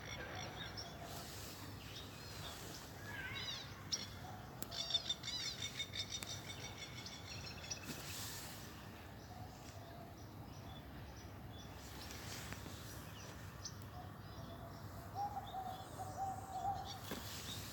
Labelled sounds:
Masked Lapwing (Vanellus miles)
- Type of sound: alarm call